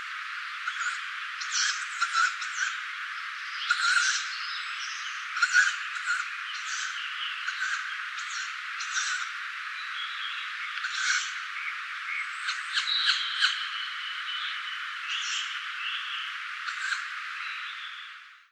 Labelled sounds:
Tawny Owl (Strix aluco)
- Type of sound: call